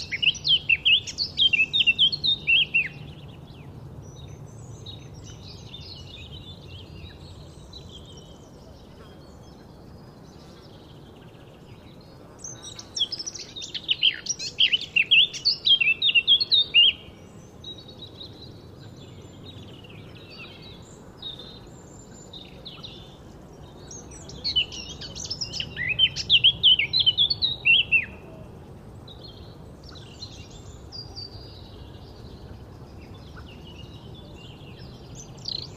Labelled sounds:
Eurasian Blackcap (Sylvia atricapilla)
- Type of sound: song